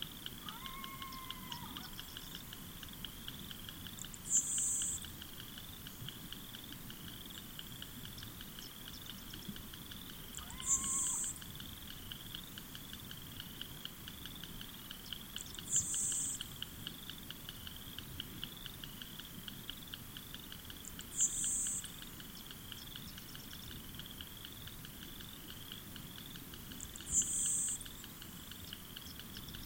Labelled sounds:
Yellow Rail (Coturnicops noveboracensis)
- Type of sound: clicking